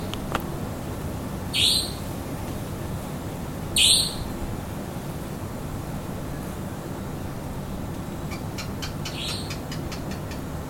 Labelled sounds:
Savanna Nightjar (Caprimulgus affinis)
- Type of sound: call
- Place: Sanur Bali, Indonesia
- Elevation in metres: 2
- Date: 2016-09-06 19:00